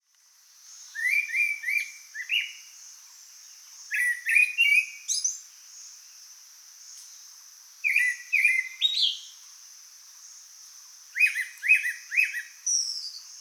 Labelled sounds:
Black-breasted Thrush (Turdus dissimilis)
- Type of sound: song
- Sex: male
- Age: adult
- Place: Chiang Dao Wildlife Sanctuary, Den Ya Khat substation, Chiang Dao District, Chiang Mai, Thailand
- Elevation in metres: 1100
- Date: 2022-04-12 12:30